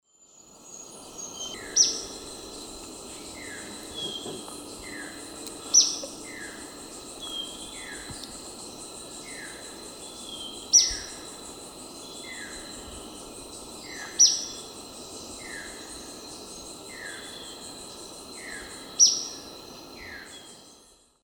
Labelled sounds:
Ornate Flycatcher (Myiotriccus ornatus)
- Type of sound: call
- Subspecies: phoenicurus
- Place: Napo: km 11.6 Narupa-Loreto road, Ecuador
- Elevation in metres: 1275